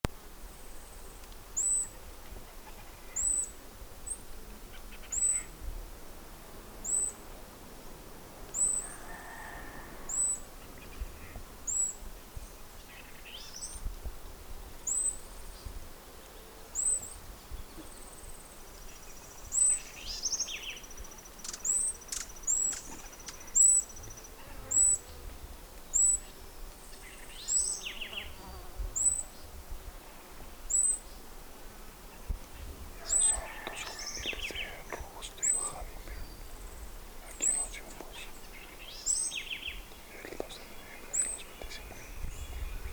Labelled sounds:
Rufous-tailed Hummingbird (Amazilia tzacatl)
- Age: juvenile
- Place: Distrito Metropolitano de Quito, Pichincha, Parroquia Nanegalito, Nueva Granada, Hacienda Los Yumbos, Ecuador
- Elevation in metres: 1600
- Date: 2019-11-01 13:47